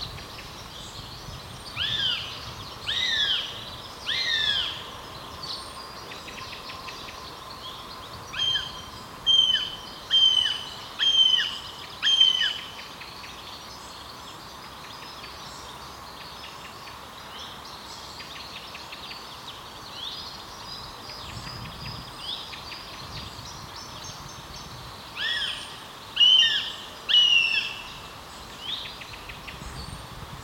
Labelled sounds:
Northern Goshawk (Accipiter gentilis)